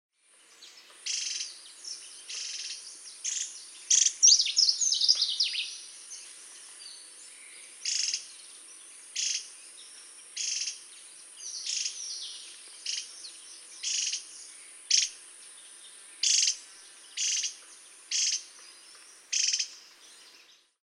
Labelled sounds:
Slaty-bellied Tesia (Tesia olivea)